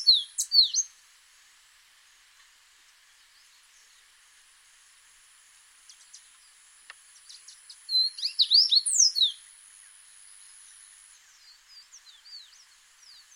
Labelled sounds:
Ruddy-breasted Seedeater (Sporophila minuta)
- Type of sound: song